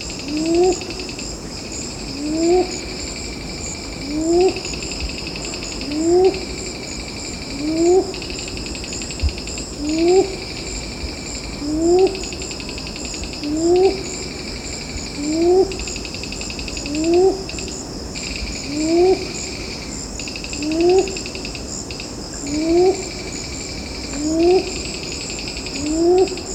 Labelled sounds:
Red-billed Ground Cuckoo (Neomorphus pucheranii)
- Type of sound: song